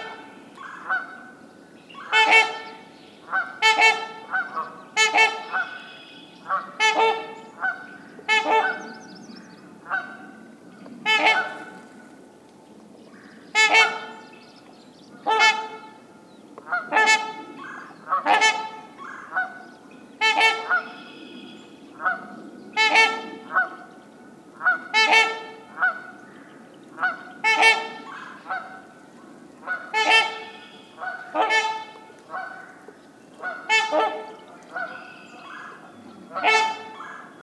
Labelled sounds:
Trumpeter Swan (Cygnus buccinator)
- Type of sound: call